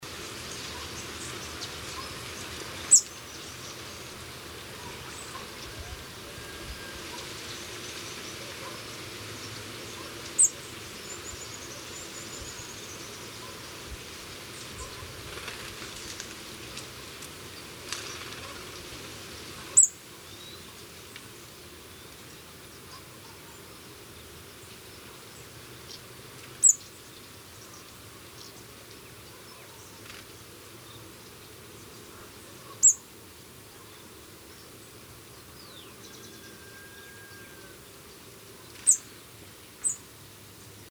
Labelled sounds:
Scrub Tanager (Stilpnia vitriolina)
- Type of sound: call
- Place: Pichincha: La Buena Esperanza, Tumbaco, Ecuador
- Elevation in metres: 2300
- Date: 1993-09-06